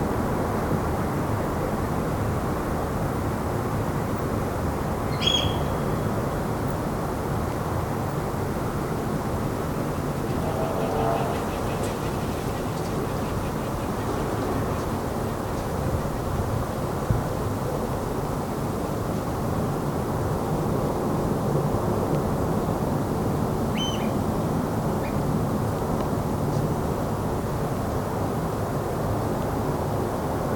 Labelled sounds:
Eurasian Oystercatcher (Haematopus ostralegus)
- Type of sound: anthropogenic: wingbeats, flight call, nocturnal flight call
- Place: Great Britain (near Shirley), West Midlands, England, United Kingdom
- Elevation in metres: 130
- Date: 2021-05-12 23:30
- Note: Interesting recording of the nocturnal calls of an Oystercatcher over a suburban housing estate , sorry about the anthropogenics, an Oystercatcher calls followed by its wingbeats and a second call: then what appears to be a second bird presumambly an Oystercatcher giving a quip like response (last call on the recording)